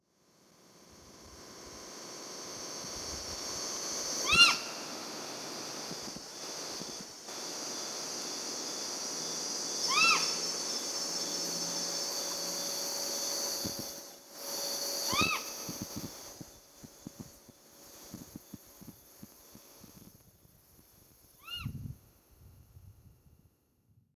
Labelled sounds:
Stygian Owl (Asio stygius)
- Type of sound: call
- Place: Candelaria, Artemisa, Cuba
- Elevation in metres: 200
- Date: 2017-12-19 22:00